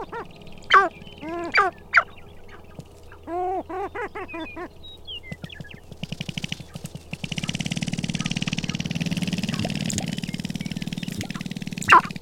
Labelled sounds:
Sharp-tailed Grouse (Tympanuchus phasianellus)